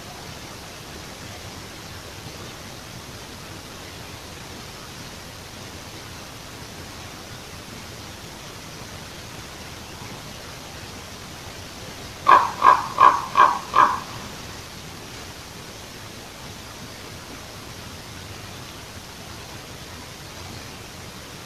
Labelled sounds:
Northern Raven (Corvus corax)
- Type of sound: call